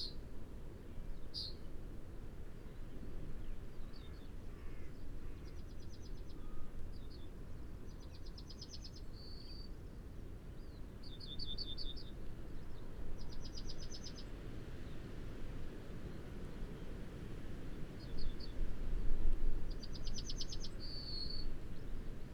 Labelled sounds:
Yellowhammer (Emberiza citrinella)